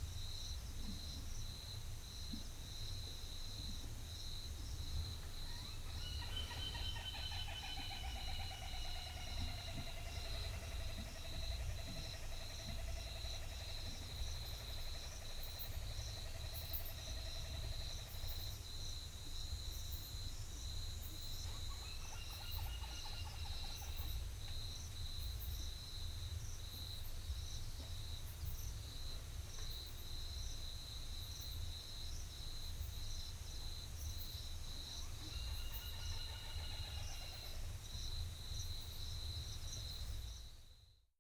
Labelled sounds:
Three-banded Courser (Rhinoptilus cinctus)